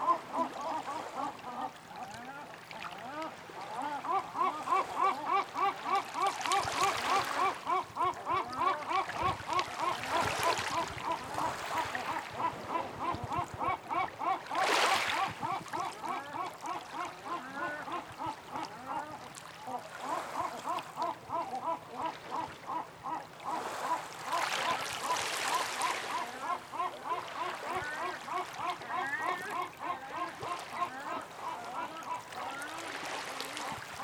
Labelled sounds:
Yellow-footed Gull (Larus livens)
- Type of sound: call